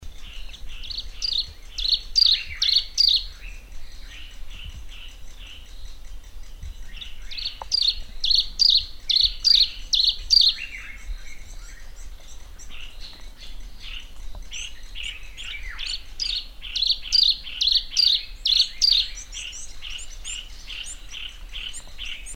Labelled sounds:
Long-billed Crombec (Sylvietta rufescens)
- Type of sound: song
- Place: Mpala Safari Lodge, South Africa
- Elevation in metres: 360
- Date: 2018-11-12 05:49